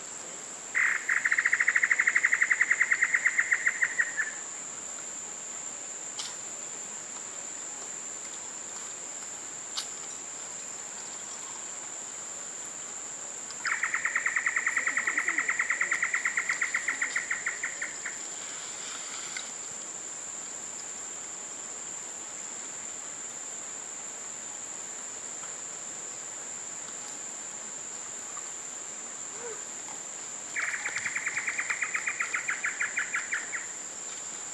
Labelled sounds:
Great Antshrike (Taraba major)
- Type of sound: song
- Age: adult
- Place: Monte Alegre Rio Paranã-Comunidade Sucuri-Bocão, Brazil
- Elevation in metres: 340
- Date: 2023-03-24 17:21
- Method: in the hand